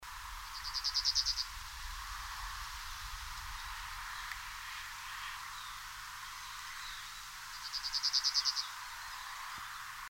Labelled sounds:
Yellowhammer (Emberiza citrinella)
- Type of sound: song
- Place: Ammersee-Ammer River mouth trails, Oberbayern, Bayern, Germany
- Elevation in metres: 550
- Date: 2017-05-13 12:00
- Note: Yellowhammer? Editing: High-pass filter, cutoff frequency 1kHz, some amplification. Equipment: Olympus WS-822 digital recorder with Audio-technica ATR 6550 shotgun